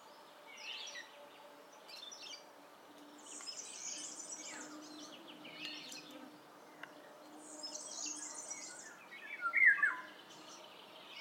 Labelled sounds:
Eurasian Golden Oriole (Oriolus oriolus)